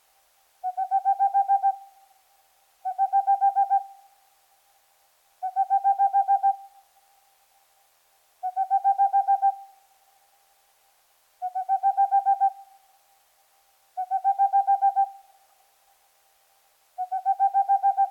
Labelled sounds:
Boreal Owl (Aegolius funereus)
- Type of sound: song
- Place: Stolowe Mts. NP, kłodzki, Województwo dolnośląskie, Poland
- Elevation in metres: 750
- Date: 2019-04-09 04:45